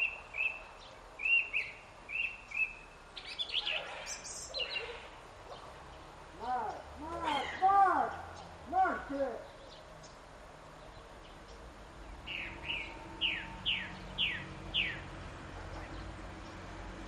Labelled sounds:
Song Thrush (Turdus philomelos)
- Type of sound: song